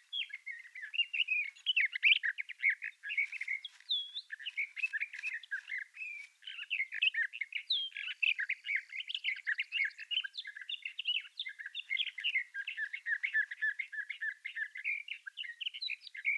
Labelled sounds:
Sage Thrasher (Oreoscoptes montanus)
- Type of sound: song